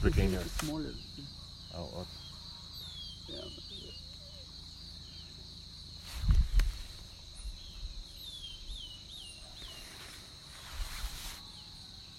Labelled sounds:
Chestnut-crowned Becard (Pachyramphus castaneus)
- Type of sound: song